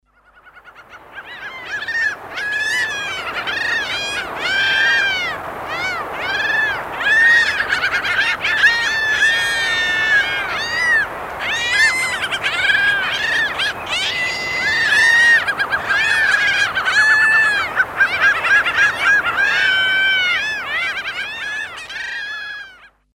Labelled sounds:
Grey Gull (Leucophaeus modestus)
- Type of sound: call
- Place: Santo Domingo, V Region, Chile